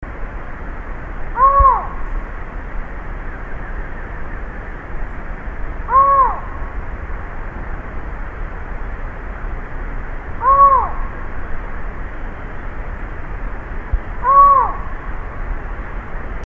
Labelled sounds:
Collared Forest Falcon (Micrastur semitorquatus)
- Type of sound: call
- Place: Distrito Marechal Bormann, Chapecó, Santa Catarina, Brazil
- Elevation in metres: 660
- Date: 2010-04-12 06:20